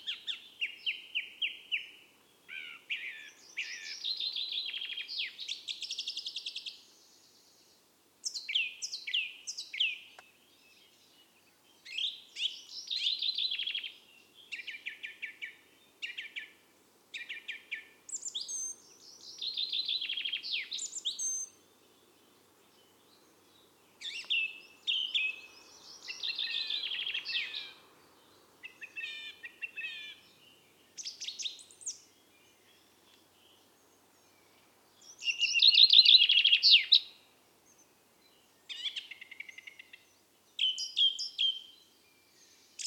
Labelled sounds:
Song Thrush (Turdus philomelos)
- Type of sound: song